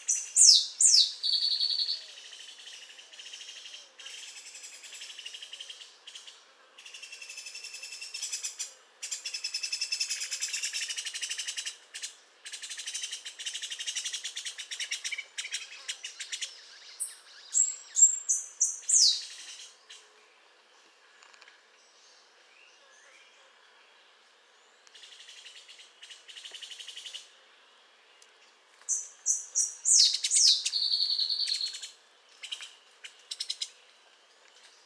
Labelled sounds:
Red-crowned Ant Tanager (Habia rubica)
- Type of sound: call